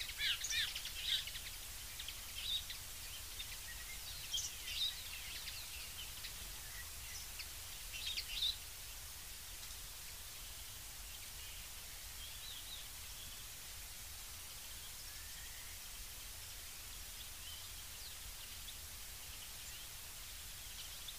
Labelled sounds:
Common Linnet (Linaria cannabina)